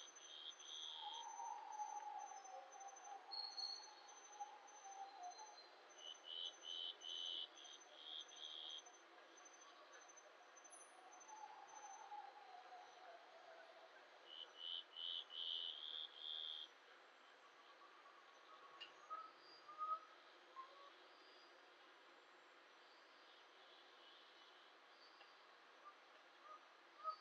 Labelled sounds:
Sunbittern (Eurypyga helias)
- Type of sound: song